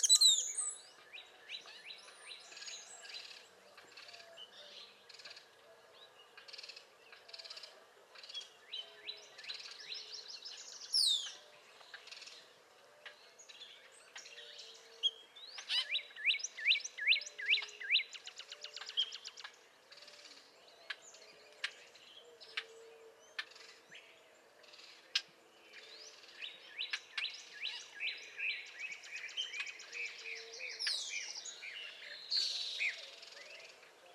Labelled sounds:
Rose-throated Becard (Pachyramphus aglaiae)
- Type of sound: call